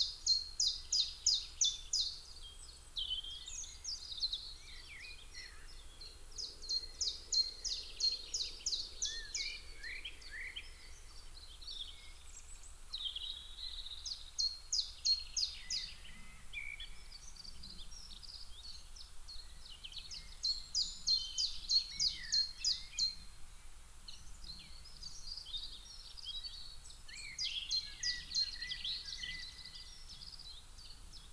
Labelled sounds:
Common Chiffchaff (Phylloscopus collybita)
- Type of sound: song